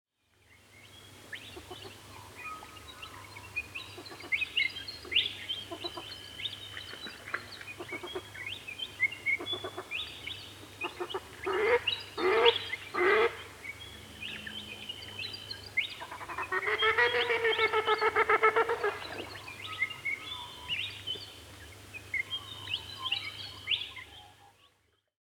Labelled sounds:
Grey Teal (Anas gracilis)
- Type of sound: call
- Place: Mount Wood Homestead area, Sturt NP, New South Wales, Australia
- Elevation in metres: 130
- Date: 2020-08-28 23:30